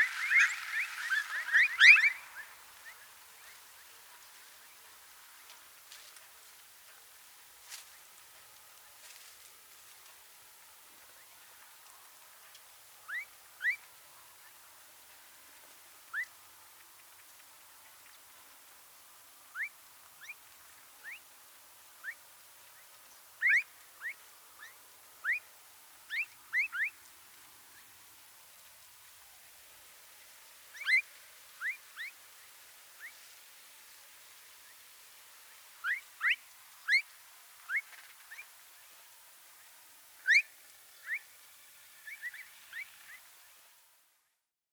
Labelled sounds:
Lark Bunting (Calamospiza melanocorys)